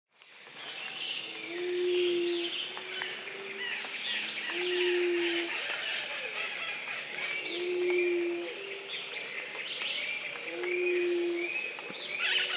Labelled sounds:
Ruddy Quail-Dove (Geotrygon montana)
- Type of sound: song
- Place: Parque Natural Augusto Rushi, São José dos Campos, SP, Brazil
- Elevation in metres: 750
- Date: 2017-09-17 06:00